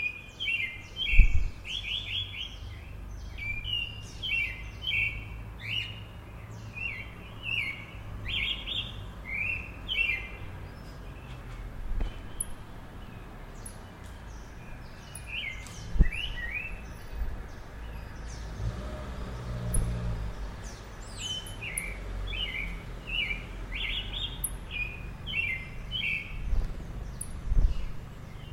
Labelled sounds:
Black-billed Thrush (Turdus ignobilis)
- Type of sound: dawn song